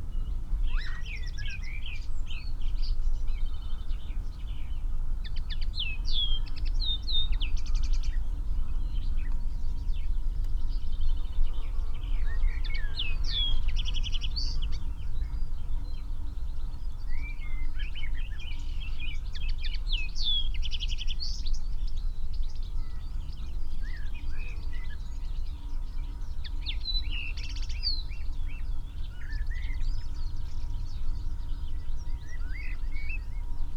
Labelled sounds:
Song Thrush (Turdus philomelos)
- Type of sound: song